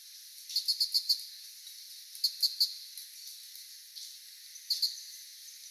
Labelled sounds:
Brown Shrike (Lanius cristatus)
- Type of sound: call
- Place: Ayer Keroh Botanical Garden, Melaka, Peninsular Malaysia, Malaysia
- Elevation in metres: 30
- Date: 2022-12-07 10:30